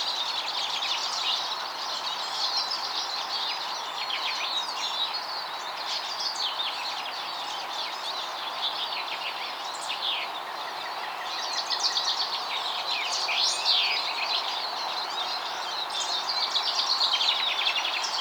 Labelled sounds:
Common Chaffinch (Fringilla coelebs)